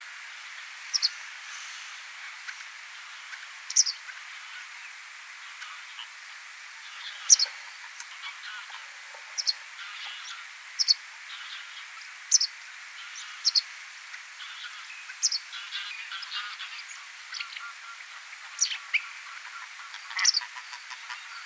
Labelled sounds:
White Wagtail (Motacilla alba)
- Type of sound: call
- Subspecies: alba
- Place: Wallnau Waterfowl Reserve - Fehmarn, Schleswig-Holstein, Germany
- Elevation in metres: 0
- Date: 2017-04-21 06:00
- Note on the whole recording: three different variations of the typical zilipp-call